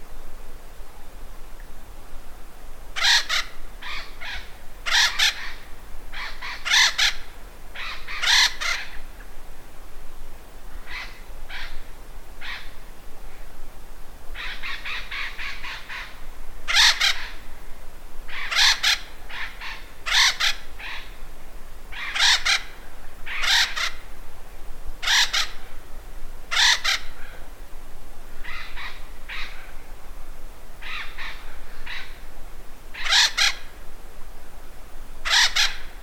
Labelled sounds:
Acorn Woodpecker (Melanerpes formicivorus)
- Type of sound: call